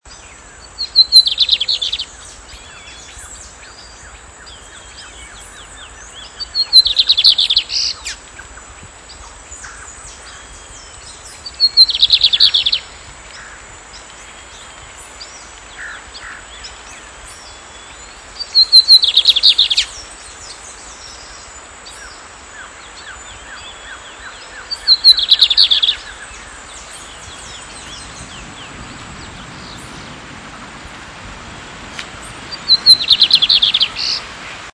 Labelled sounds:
Lined Seedeater (Sporophila lineola)
- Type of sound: song
- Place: Serra dos Carajás, PA, Brazil
- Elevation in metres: 100
- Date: 2008-11-30 08:00